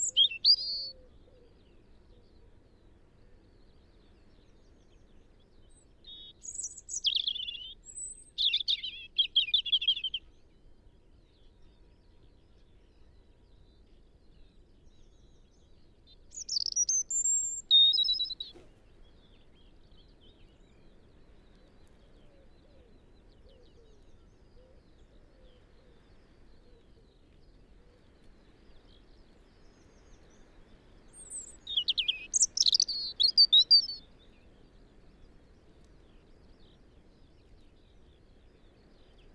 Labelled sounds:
European Robin (Erithacus rubecula)
- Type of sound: song